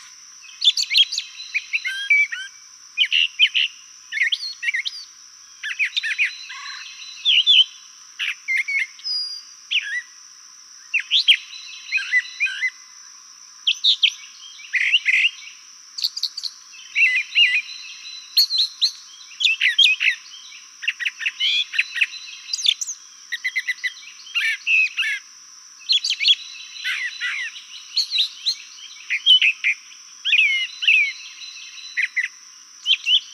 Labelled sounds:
Brown Thrasher (Toxostoma rufum)
- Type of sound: song